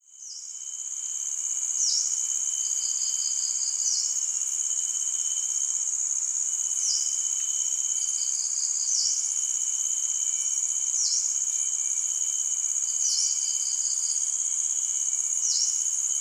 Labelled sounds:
Yellow-browed Warbler (Phylloscopus inornatus)
- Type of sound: call
- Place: Dairy Farm Nature Park, Singapore
- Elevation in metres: 50
- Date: 2020-12-13 13:30